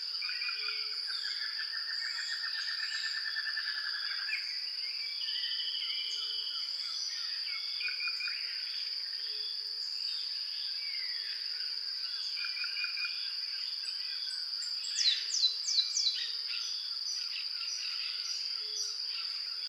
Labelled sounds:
Prevost's Ground Sparrow (Melozone biarcuata)
- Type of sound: song